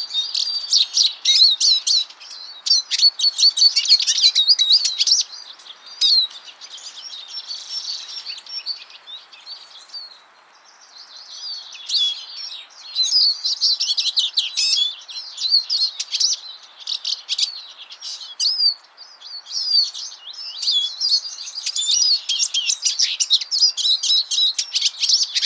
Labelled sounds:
Eurasian Siskin (Spinus spinus)